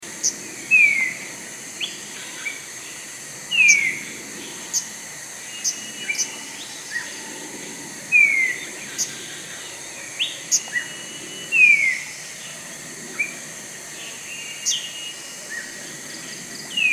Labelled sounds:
Yellow-vented Flowerpecker (Dicaeum chrysorrheum)
- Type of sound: call
- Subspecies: chrysorrheum
- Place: Johor, Panti Forest Reserve, Bunker Trail, cKm5, Malaysia
- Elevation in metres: 50
- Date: 2012-12-08 09:16
- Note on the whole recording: buzzy calls